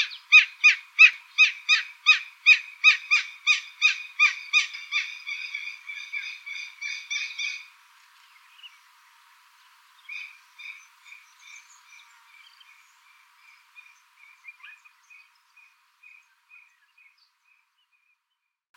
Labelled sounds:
Giant Kingfisher (Megaceryle maxima)
- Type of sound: flight call